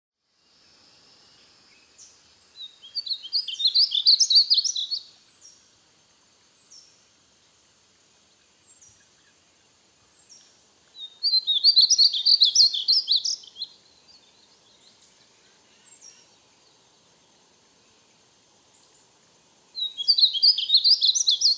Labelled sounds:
Painted Bunting (Passerina ciris)
- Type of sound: song
- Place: Harris Neck National Wildlife Refuge, Georgia, United States
- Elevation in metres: 10
- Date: 2015-07-05 09:57
- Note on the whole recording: on pine tree at edge of forest overlooking marsh